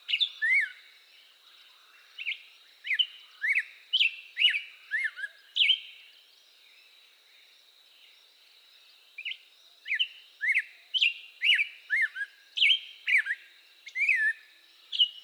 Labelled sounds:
Black-headed Grosbeak (Pheucticus melanocephalus)
- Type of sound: song